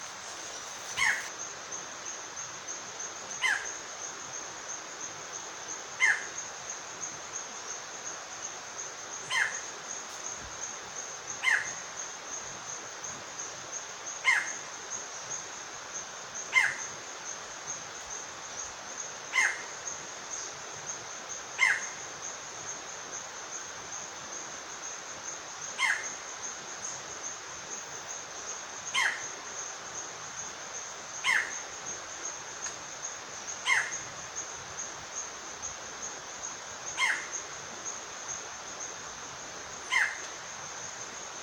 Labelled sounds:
Barred Forest Falcon (Micrastur ruficollis)
- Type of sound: song